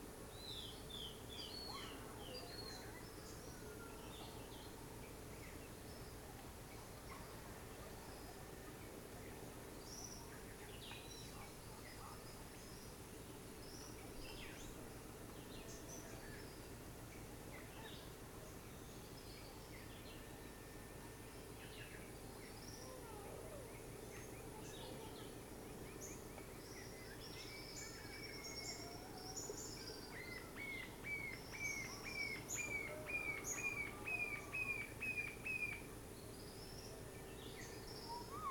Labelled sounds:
Green-tailed Jacamar (Galbula galbula)
- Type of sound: song